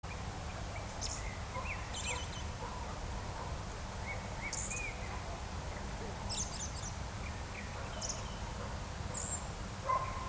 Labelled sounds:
Eyebrowed Thrush (Turdus obscurus)
- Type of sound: song
- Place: Yasnoye, gorod Artem, Primorskiy kray, Russian Federation
- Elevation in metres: 20
- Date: 2015-04-20 08:00